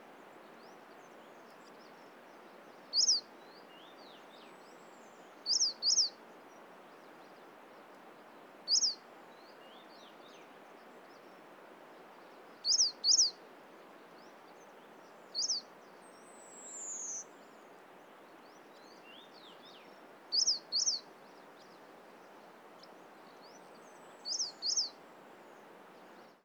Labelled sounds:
Hume's Leaf Warbler (Phylloscopus humei)